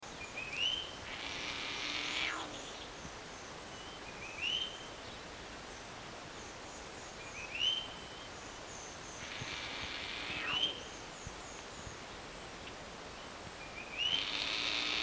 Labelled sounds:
Giant Coua (Coua gigas)
- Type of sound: call, song
- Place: Zombitse Forest, Madagascar
- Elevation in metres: 800
- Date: 1993-10-17 15:30
- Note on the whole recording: Previously published on AVoCet as AV10309. Certainty: 100%. ID determined by: seen. Response to playback. GPS: Google Earth. scolding calls in response to playback